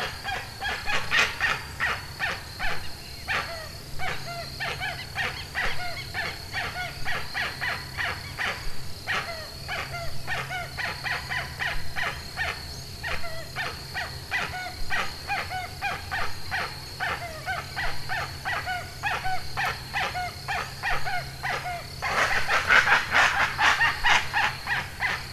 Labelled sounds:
Dusky-legged Guan (Penelope obscura)
- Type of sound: song